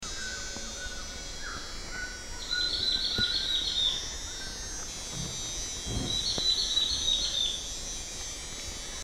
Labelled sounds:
Ferruginous-backed Antbird (Myrmoderus ferrugineus)
- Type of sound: song
- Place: Sistemas de Trilhas do PPBio, Parque Nacional do Viruá, Caracaraí, Roraima, Brazil
- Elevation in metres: 80
- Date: 2014-03-10 07:00